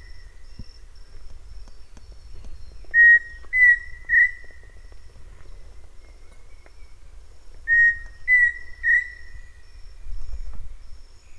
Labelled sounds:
Pheasant Cuckoo (Dromococcyx phasianellus)
- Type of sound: song